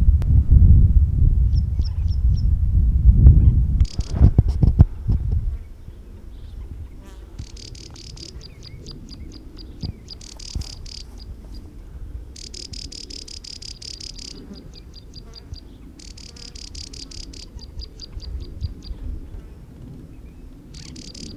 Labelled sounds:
Karoo Prinia (Prinia maculosa)
- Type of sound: call